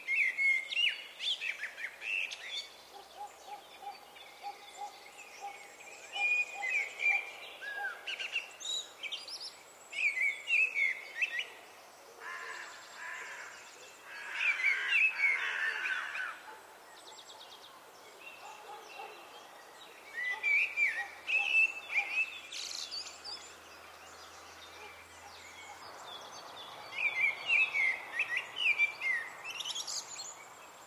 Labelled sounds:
Common Blackbird (Turdus merula)
- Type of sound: song